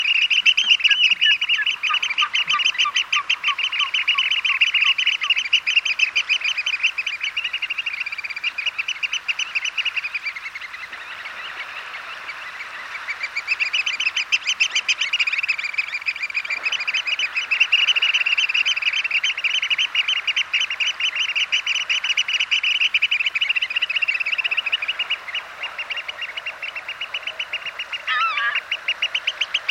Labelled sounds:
Eurasian Oystercatcher (Haematopus ostralegus)
- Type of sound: call
- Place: Sandvika, Tromsø, Troms, Norway
- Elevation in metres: 0
- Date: 2013-04-06 17:00
- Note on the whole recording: Telinga PIP Stereo and Zoom H4n from car. Displaying on mudbank